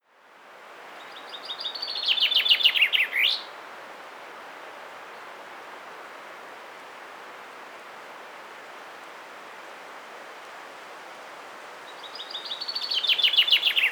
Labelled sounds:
Common Chaffinch (Fringilla coelebs)
- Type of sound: song
- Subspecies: maderensis
- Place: Madeira, Madeira, Portugal
- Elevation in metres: 550
- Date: 2016-05-02 16:55
- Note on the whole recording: Same bird as XC316405, XC316406, XC316408 and XC316411 . High-pass filtered (1500Hz, 6dB)